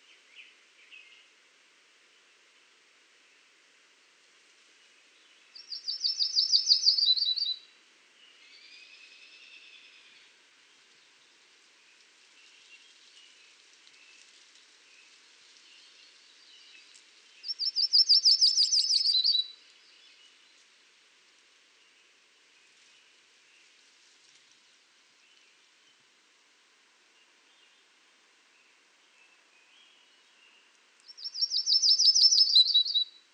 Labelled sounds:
Myrtle Warbler (Setophaga coronata)
- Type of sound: song